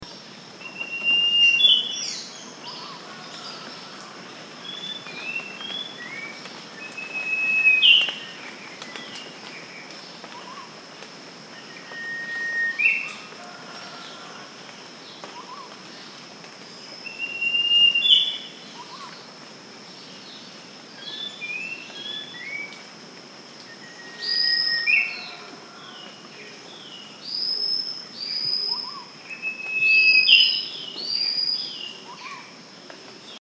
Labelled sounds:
Tanimbar Bush Warbler (Horornis carolinae)
- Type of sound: song
- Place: Tanimbar Islands: Site 1 Yamdena, Maluku, Indonesia
- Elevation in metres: 40
- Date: 2012-08-19 09:03
- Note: In taller trees of a remnant forest patch along a stream - calling from fairly high up at times